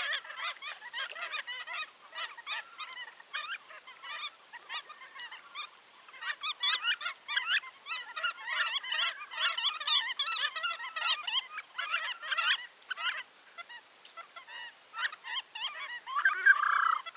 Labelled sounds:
Hooded Grebe (Podiceps gallardoi)